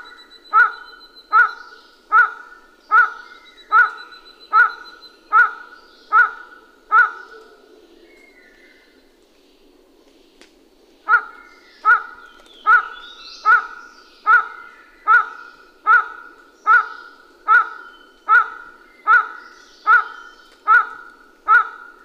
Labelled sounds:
Highland Tinamou (Nothocercus bonapartei)
- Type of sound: song